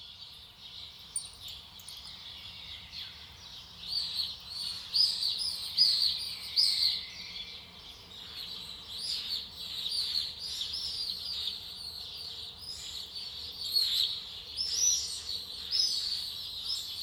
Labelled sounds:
Pallid Swift (Apus pallidus)